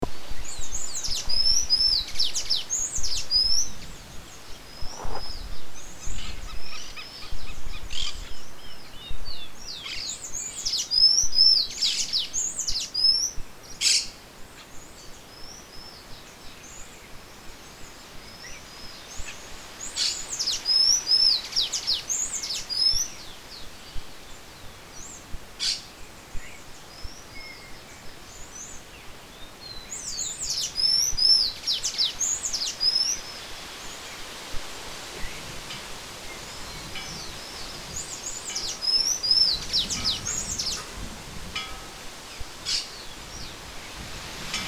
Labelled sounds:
Sayaca Tanager (Thraupis sayaca)
- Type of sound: song
- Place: Tres Marías, Formosa, Argentina
- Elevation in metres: 60
- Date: 2012-11-23 14:00